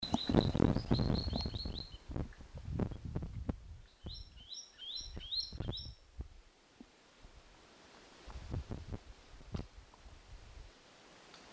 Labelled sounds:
Spotted Sandpiper (Actitis macularius)
- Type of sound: flight call
- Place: Punta de Arena., Nicaragua
- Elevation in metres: 0
- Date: 2015-09-06 11:30